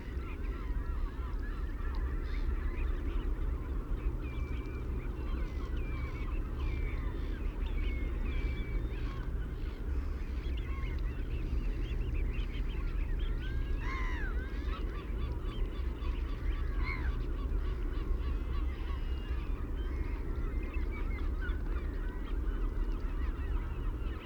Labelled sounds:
Black-headed Gull (Chroicocephalus ridibundus)